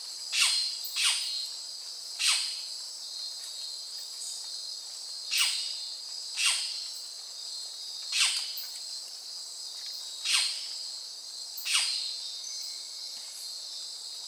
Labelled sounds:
Barred Owlet-nightjar (Aegotheles bennettii)
- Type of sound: Calls